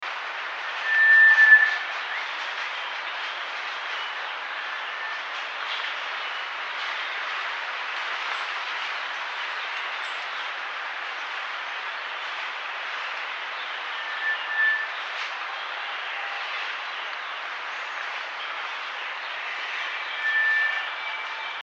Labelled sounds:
Hook-billed Vanga (Vanga curvirostris)
- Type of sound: call
- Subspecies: curvirostris
- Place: Toamasina Province; Andasibe-Mantadia National Park, Mantadia, Madagascar
- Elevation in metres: 921
- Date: 2010-11-15 17:18